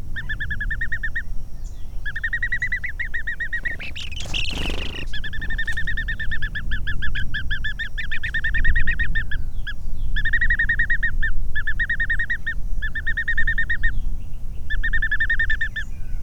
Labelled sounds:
Spot-flanked Barbet (Tricholaema lacrymosa)
- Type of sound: begging call